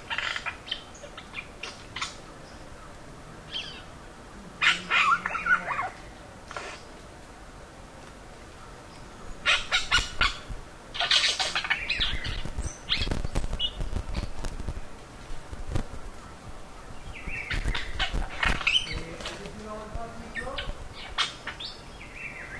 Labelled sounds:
Yellow-rumped Cacique (Cacicus cela)
- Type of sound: song